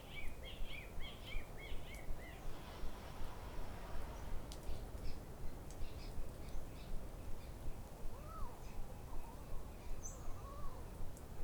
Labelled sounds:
Chatham Snipe (Coenocorypha pusilla)